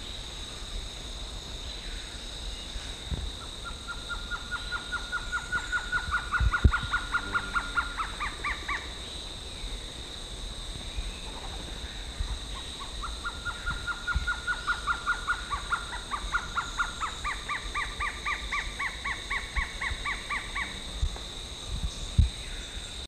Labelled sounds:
Blue-crowned Trogon (Trogon curucui)
- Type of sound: song